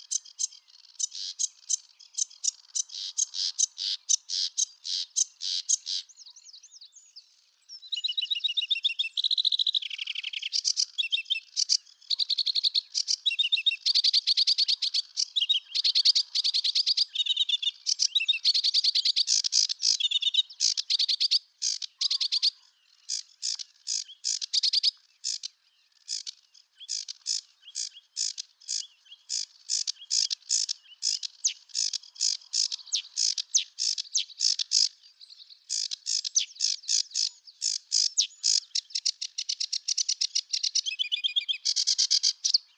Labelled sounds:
Sedge Warbler (Acrocephalus schoenobaenus)
- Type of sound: song